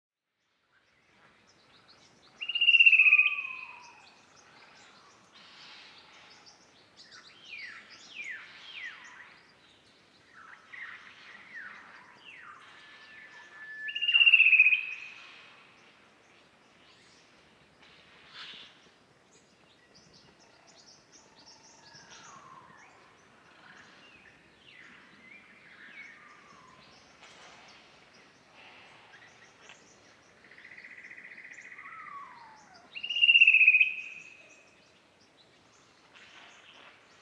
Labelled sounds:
Fan-tailed Cuckoo (Cacomantis flabelliformis)
- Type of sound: song
- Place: Enfield State Forest, New South Wales, Australia
- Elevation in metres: 1100
- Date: 2020-06-26 07:00